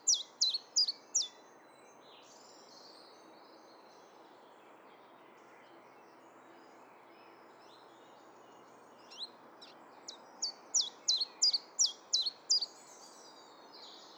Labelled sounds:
Common Chiffchaff (Phylloscopus collybita)
- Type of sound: song